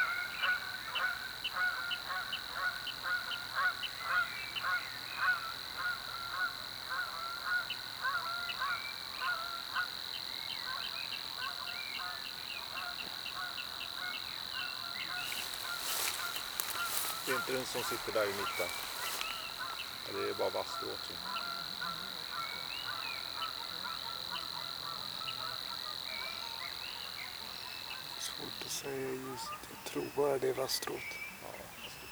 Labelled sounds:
Savi's Warbler (Locustella luscinioides)
- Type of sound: song